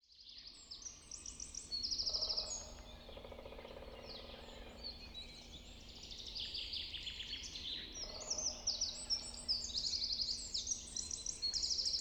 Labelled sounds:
White-backed Woodpecker (Dendrocopos leucotos)
- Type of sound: drumming
- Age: adult
- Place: Gmina Białowieża (near Białowieża), Hajnówka County, Podlaskie Voivodeship, Poland
- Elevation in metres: 180
- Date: 2023-04-08 06:07
- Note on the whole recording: Oak-Linden-Hornbeam forest